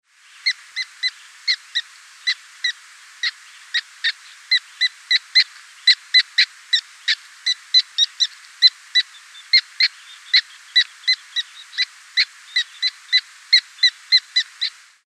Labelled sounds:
Des Murs's Wiretail (Sylviorthorhynchus desmurii)
- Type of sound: call
- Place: PN Lago Puelo, Chubut, Argentina